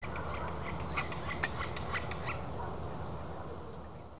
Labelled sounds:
Green-barred Woodpecker (Colaptes melanochloros)
- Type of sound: song?
- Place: Hidráulica - Capão do Leão, Rio Grande do Sul, Brazil
- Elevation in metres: 0
- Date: 2007-06-17 09:30